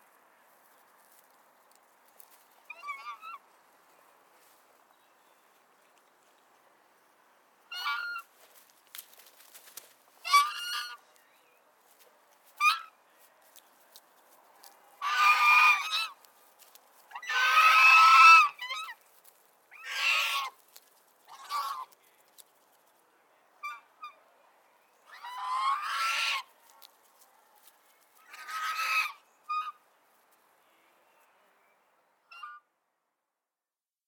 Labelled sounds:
Swan Goose (Anser cygnoides)
- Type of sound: alarm call